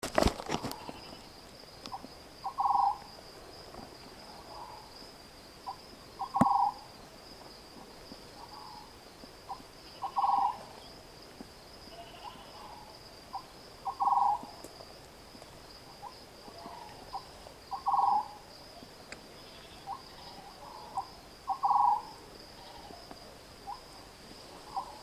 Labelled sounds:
Socotra Scops Owl (Otus socotranus)
- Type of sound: call
- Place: Sheq River, near Hadibo, Socotra, Yemen
- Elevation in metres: 20
- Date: 2014-01-02 18:00
- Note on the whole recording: They begin calling just before dusk and are quite vocal in the date palm groves; quite easy to see as they sit on broken branch stems; Three birds were calling here, two quite close by, and one of them flew to the other and landed on it eliciting a muffled screech before it flew off